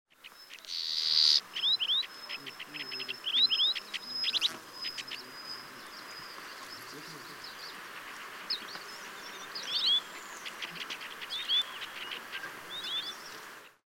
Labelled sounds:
Long-tailed Minivet (Pericrocotus ethologus)
- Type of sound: call
- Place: NW of Pangot, Uttarakhand, India
- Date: 2019-04-12 08:30
- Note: Male and female